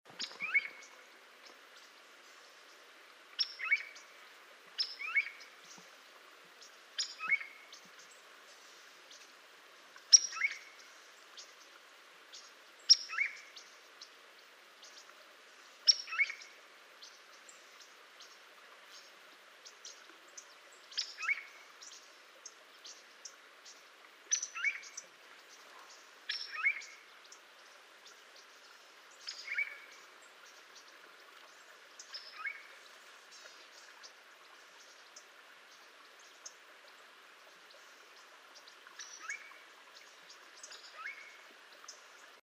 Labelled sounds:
Groove-billed Ani (Crotophaga sulcirostris)
- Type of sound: call
- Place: Las Cabras, Álamos, Sonora, Mexico
- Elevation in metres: 300
- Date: 2014-12-18 09:21
- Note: 1st recording of two; cheep-weep of Pieplow East p. 96